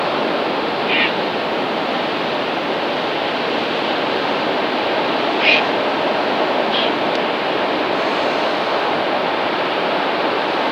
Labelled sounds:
Grey Heron (Ardea cinerea)
- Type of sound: call, nocturnal flight call, "mallard"-like calls
- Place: Île-de-Sein, Finistère, Bretagne, France
- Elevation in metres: 0
- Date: 2021-09-24 01:00